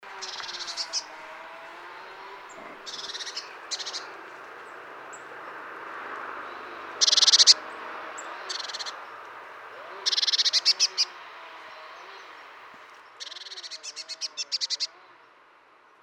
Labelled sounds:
Eurasian Blue Tit (Cyanistes caeruleus)
- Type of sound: call
- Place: Callús, El Bages, Catalunya, Spain
- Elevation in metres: 240
- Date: 2018-01-21 09:30